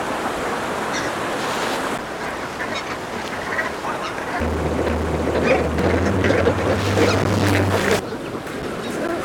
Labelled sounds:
Red-breasted Goose (Branta ruficollis)
- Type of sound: call
- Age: adult
- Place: Vains, Manche, Normandy, France
- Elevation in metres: 0
- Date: 2023-12-19 15:00